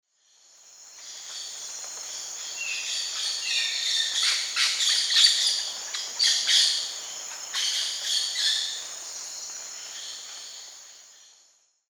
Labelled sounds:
Rose-faced Parrot (Pyrilia pulchra)
- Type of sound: flight calls
- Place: Esmeraldas: Playa de Oro, foothill zone ca. 7 km E of village, Río Santiago, Ecuador
- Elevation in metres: 300
- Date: 1997-09-16
- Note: Moore et al. 2013: Bird Sounds of Ecuador DVD Small group